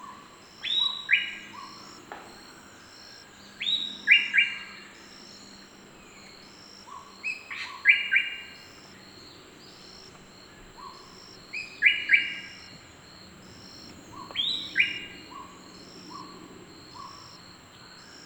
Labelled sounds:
Greater Racket-tailed Drongo (Dicrurus paradiseus)
- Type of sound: song